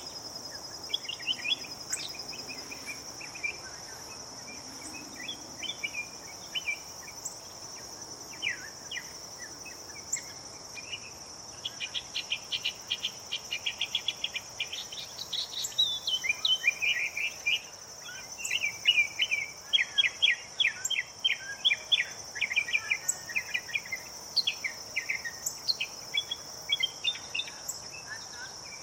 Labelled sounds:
Northern Mockingbird (Mimus polyglottos)
- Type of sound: song